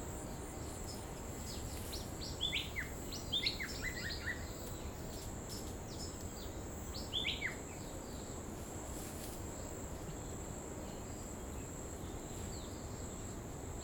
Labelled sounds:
Melanesian Whistler (Pachycephala chlorura)
- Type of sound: song